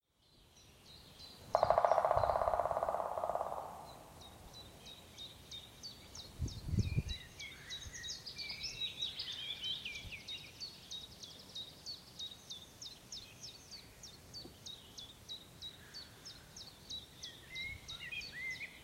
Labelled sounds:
Black Woodpecker (Dryocopus martius)
- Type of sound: drumming
- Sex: male
- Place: Surju Parish, Pärnu maakond, Estonia
- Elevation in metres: 30
- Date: 2017-05-08 10:00